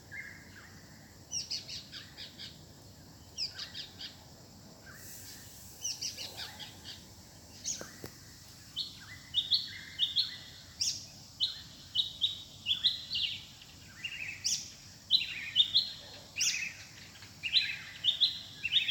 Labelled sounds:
White-throated Honeyeater (Melithreptus albogularis)
- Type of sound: dawn song